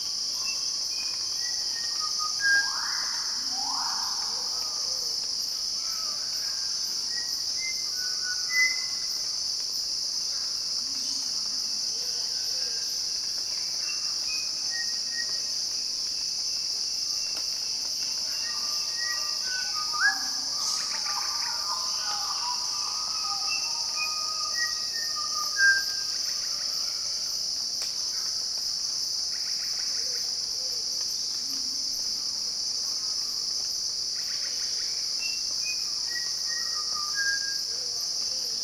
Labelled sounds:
Arafura Shrikethrush (Colluricincla megarhyncha)
- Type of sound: song
- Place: Klasow Valley, Sorong, Papua Barat, Indonesia
- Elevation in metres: 100
- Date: 2017-11-02